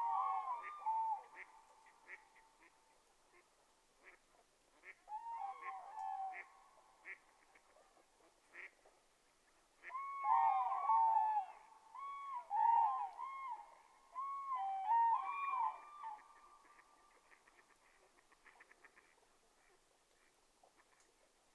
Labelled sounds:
Common Crane (Grus grus)
- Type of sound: call